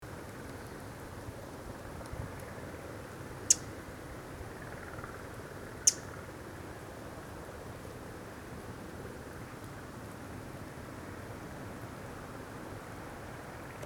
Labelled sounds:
Eurasian Wren (Troglodytes troglodytes)
- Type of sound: alarm call
- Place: Jinshi Golf Club, Jinshitan, Dalian, China
- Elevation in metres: 10
- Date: 2013-12-08 16:00